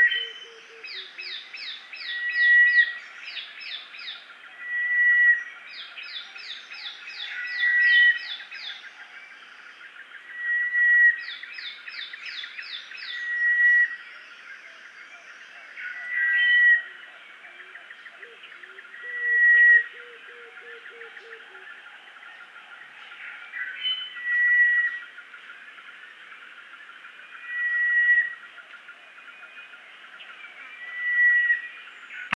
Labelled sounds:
Rubeho Warbler (Scepomycter rubehoensis)